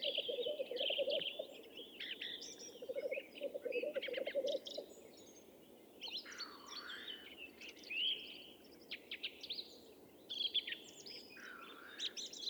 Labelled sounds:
Black Grouse (Lyrurus tetrix)
- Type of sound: lekking